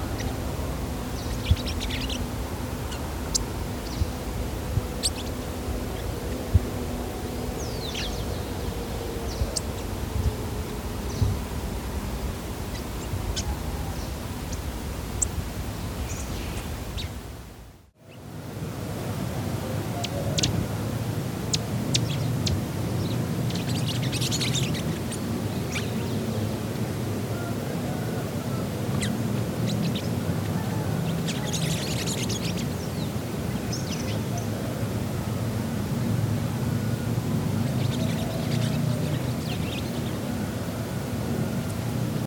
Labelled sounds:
Grey-crested Finch (Lophospingus griseocristatus)
- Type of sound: call